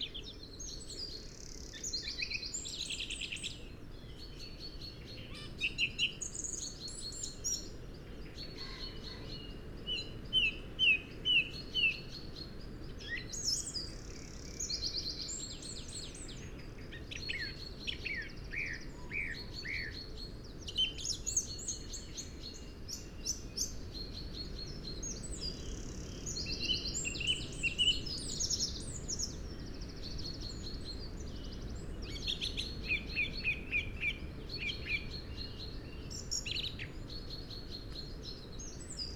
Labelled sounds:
Song Thrush (Turdus philomelos)
- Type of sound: song